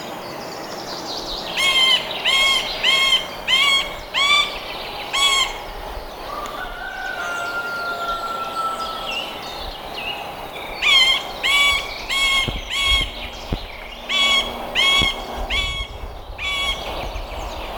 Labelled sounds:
Middle Spotted Woodpecker (Dendrocoptes medius)
- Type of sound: call
- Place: Gmina Suchy Las (near Złotkowo), Poznański, wielkopolskie, Poland
- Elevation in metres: 110
- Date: 2020-04-04 08:00